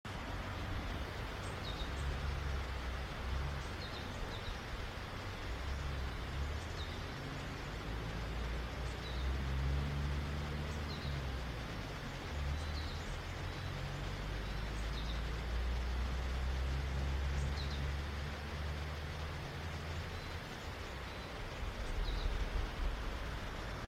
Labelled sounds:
Japanese Tit (Parus minor)
- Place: Izu, Shizuoka, Japan
- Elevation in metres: 600
- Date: 2021-05-23 08:00